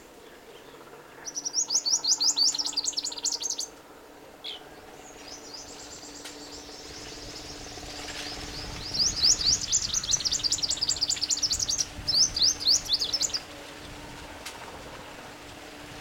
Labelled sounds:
Purple Sunbird (Cinnyris asiaticus)
- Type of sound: song
- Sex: male
- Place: Sasan, Junagadh, Gujarat, India
- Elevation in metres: 140
- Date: 2012-02-13 16:00
- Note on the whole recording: One male in open acacia forest opposite Gir Birding Lodge